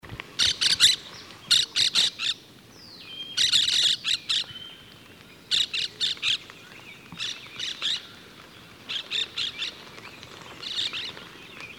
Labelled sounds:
Grey-cheeked Parakeet (Brotogeris pyrrhoptera)
- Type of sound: flight call, flight calls
- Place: Loja: Tambo Negro 10 km E Macará, Ecuador
- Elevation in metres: 650
- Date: 1991-02-04 7:30